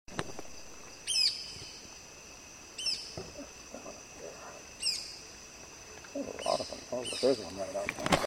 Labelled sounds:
Naked-faced Barbet (Gymnobucco calvus)
- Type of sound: call
- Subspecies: calvus
- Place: Kakum Nationalpark, Ghana
- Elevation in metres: 190
- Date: 2013-03-27 11:00
- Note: Very similar to calls of Bristle-nosed Barbet which is often in the same flock